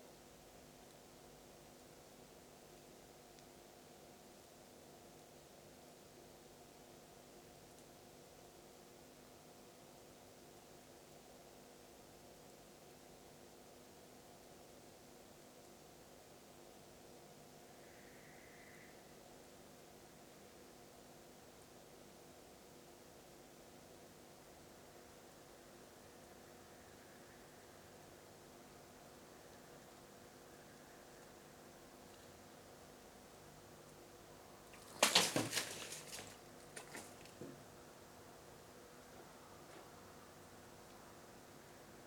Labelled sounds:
Western Barn Owl (Tyto alba)
- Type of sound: nocturnal flight call